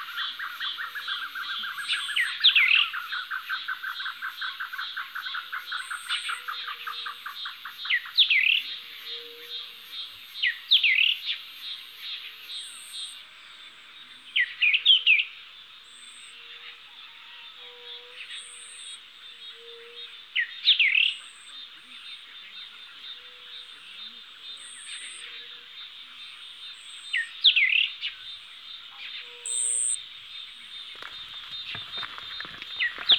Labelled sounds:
Tropical Mockingbird (Mimus gilvus)
- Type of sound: song